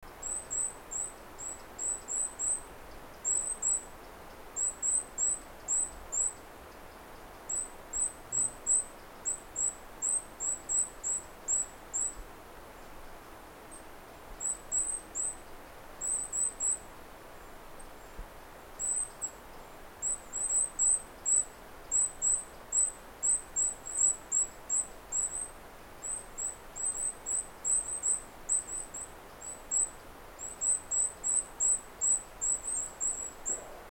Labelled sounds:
Goldcrest (Regulus regulus)
- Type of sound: call
- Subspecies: regulus
- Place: Coylumbridge, Rothiemurchus National Park, Scotland, United Kingdom
- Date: 2006-08-12 10:30